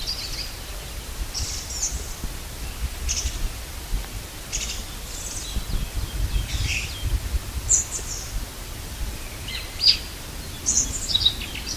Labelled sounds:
Song Thrush (Turdus philomelos)
- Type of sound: song